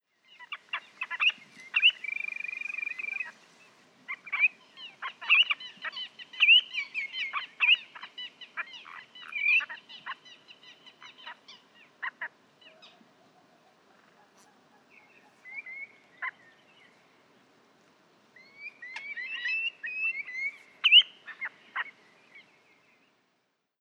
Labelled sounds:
Spotted Redshank (Tringa erythropus)
- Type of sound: call, song
- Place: Norum, Robertsfors Ö, Robertsfors Municipality, Västerbottens län, Sweden
- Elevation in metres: 0
- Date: 2022-06-22 20:00